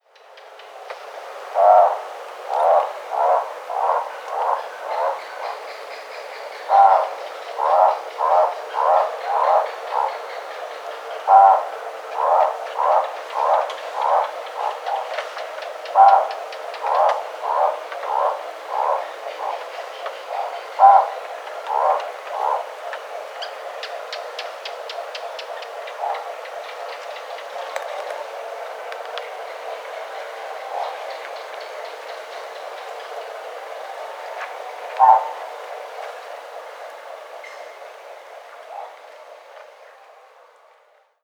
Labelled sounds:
Mantanani Scops Owl (Otus mantananensis)
- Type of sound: call
- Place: Cana Island, Puerto Princesa, Palawan, MIMAROPA, Philippines
- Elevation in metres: 0
- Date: 2024-03-19 18:38
- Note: Three individuals present on this small island